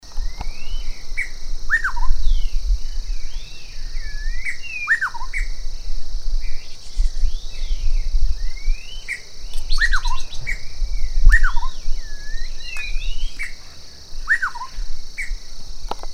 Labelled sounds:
Rusty-cheeked Scimitar Babbler (Erythrogenys erythrogenys)
- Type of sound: call, song
- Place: Punakha, Punakha, Bhutan
- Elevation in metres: 1300
- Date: 2020-04-15 08:30